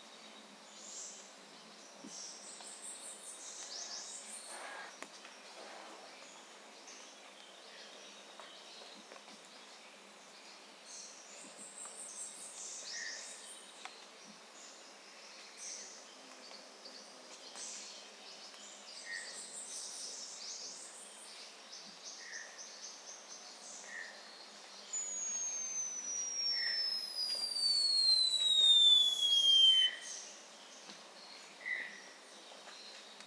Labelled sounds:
Sharpbill (Oxyruncus cristatus)
- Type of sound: song